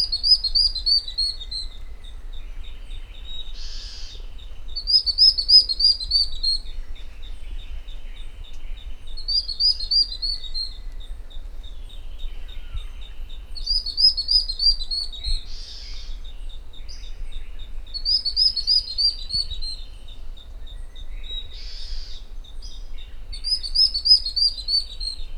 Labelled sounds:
White-bibbed Antbird (Myrmoderus loricatus)
- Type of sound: song